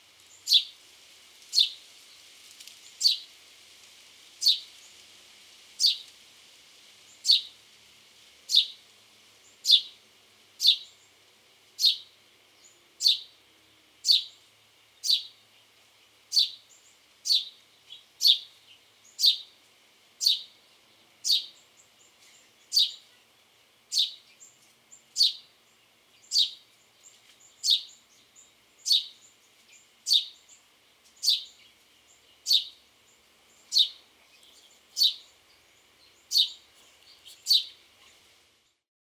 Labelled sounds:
House Sparrow (Passer domesticus)
- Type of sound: call